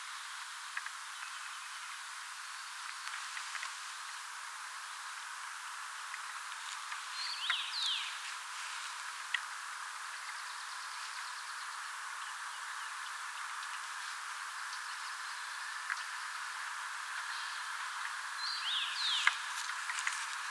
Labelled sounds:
Common Rosefinch (Carpodacus erythrinus)
- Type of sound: song